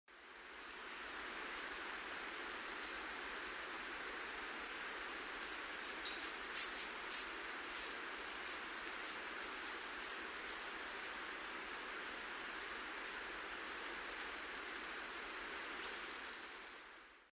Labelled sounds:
Yellow-throated Bush Tanager (Chlorospingus flavigularis)
- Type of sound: call
- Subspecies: marginatus
- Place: Esmeraldas: Río Negro Chico, S of Alto Tambo, Ecuador
- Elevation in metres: 1100